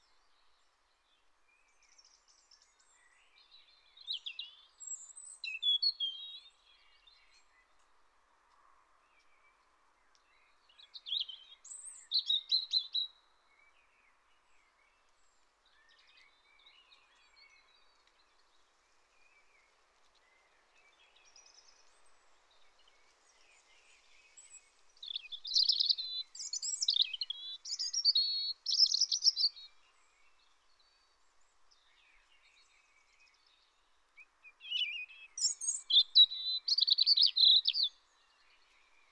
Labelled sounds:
European Robin (Erithacus rubecula)
- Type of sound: song